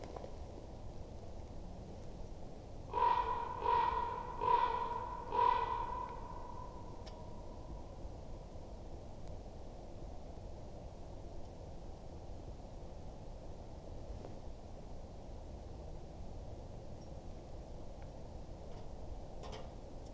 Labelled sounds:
Northern Raven (Corvus corax)
- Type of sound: call
- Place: Eskilstuna, Eskilstuna, Södermanland County, Sweden
- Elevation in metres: 50
- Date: 2024-02-08 16:30